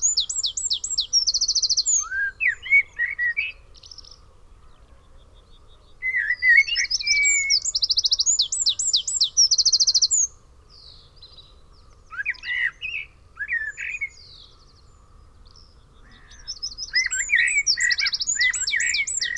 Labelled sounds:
Common Blackbird (Turdus merula)
- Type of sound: song